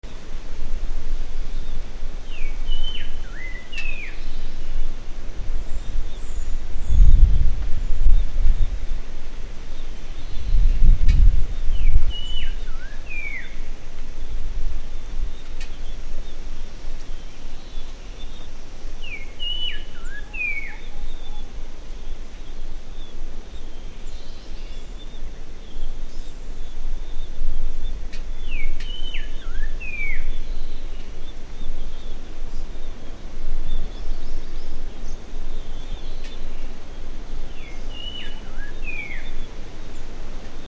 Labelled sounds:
Nava's Wren (Hylorchilus navai)
- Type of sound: song
- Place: Uxpanapa road km 35, Veracruz, Mexico
- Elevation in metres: 150
- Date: 2007-06-10 18:00